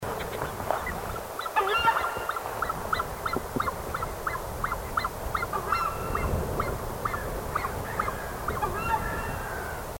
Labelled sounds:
Black-necked Swan (Cygnus melancoryphus)
- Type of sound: alarm call
- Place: Laguna de Vitel, Partido de Chascomus, Buenos Aires, Argentina
- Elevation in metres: 30
- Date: 2007-07-19